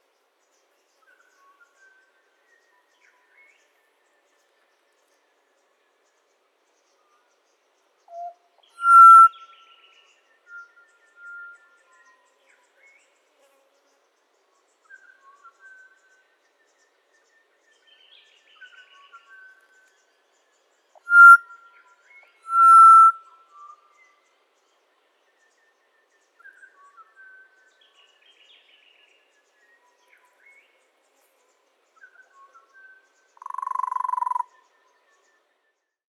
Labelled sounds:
Pied Butcherbird (Cracticus nigrogularis)
- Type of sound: song